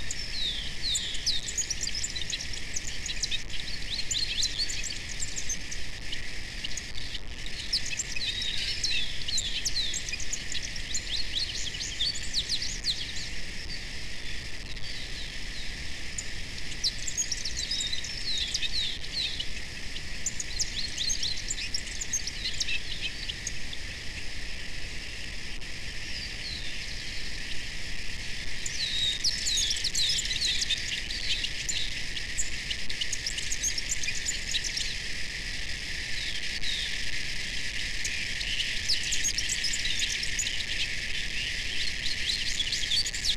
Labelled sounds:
Golden-rumped Euphonia (Chlorophonia cyanocephala)
- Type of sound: song
- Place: Villa de Leyva, Boyaca, Colombia
- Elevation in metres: 2150
- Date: 2000-05-19 07:30